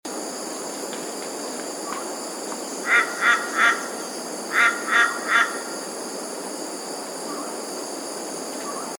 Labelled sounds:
Torresian Crow (Corvus orru)
- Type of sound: call
- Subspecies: orru
- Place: Batanta, beach nr Selat Sagawin, Raja Ampat, West Papua, Indonesia
- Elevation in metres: 20
- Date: 2013-07-31 17:09
- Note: Either the same bird as XC163429 or a bird with that individual